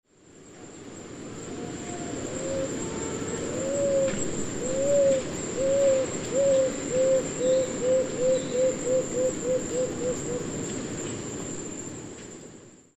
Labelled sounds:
Lilac-crowned Fruit Dove (Ptilinopus rarotongensis)
- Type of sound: song
- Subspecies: goodwini
- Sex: male
- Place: Coastal Rainforest, Lake Te Roto area, Atiu, Cook Islands, New Zealand
- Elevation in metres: 20
- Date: 2012-07-30 17:12
- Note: Same bird as XC 110949. Bird singing in top strata of fruiting tree in coastal rainforest. Recording equipment: Telinga Pro 7 Stereo Dat Mic, Sound devices 702